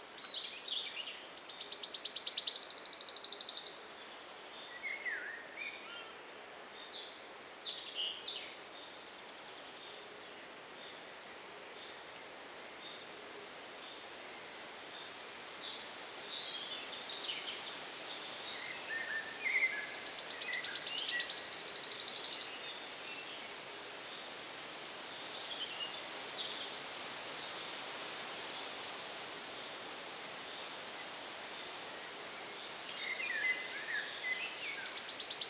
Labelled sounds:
Wood Warbler (Phylloscopus sibilatrix)
- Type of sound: song